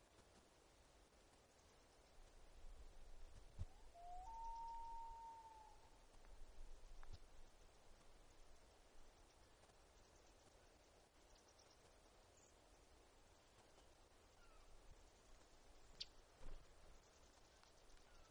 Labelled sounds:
Common Loon (Gavia immer)
- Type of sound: call